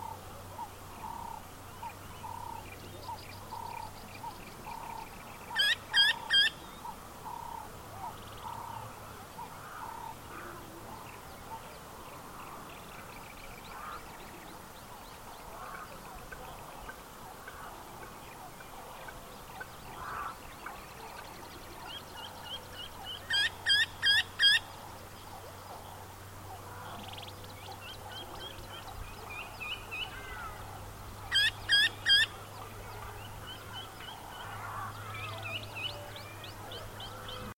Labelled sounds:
Red-throated Wryneck (Jynx ruficollis)
- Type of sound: call
- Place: Grahamstown, Western District, Eastern Cape, South Africa
- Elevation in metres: 550
- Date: 2015-08-15 11:00
- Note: Three birds calling from Acacia Karoo type vegetation